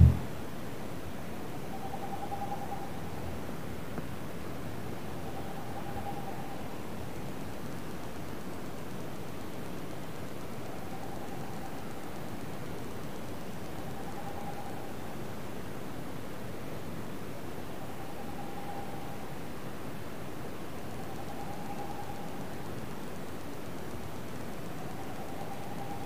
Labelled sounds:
Boreal Owl (Aegolius funereus)
- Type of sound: song